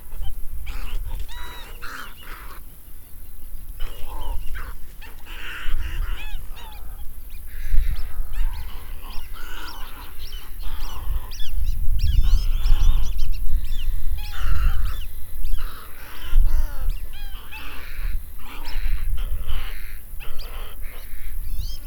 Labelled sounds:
Snowy Egret (Egretta thula)
- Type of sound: call